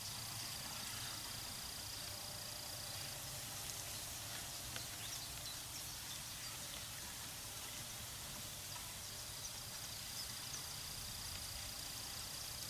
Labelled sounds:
African Reed Warbler (Acrocephalus baeticatus)
- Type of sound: song